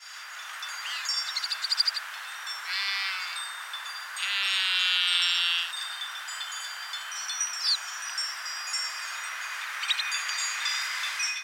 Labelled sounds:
White-winged Snowfinch (Montifringilla nivalis)
- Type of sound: call
- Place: Gemeinde Sölden (near Sölden), Imst, Tirol, Austria
- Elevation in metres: 2600
- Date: 2017-07-08 10:00